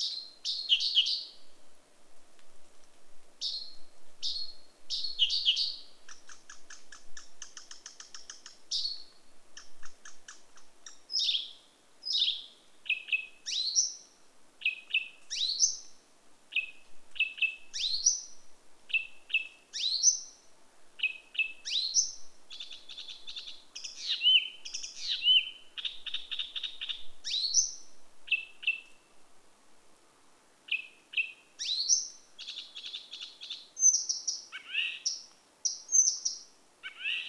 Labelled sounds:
Blyth's Reed Warbler (Acrocephalus dumetorum)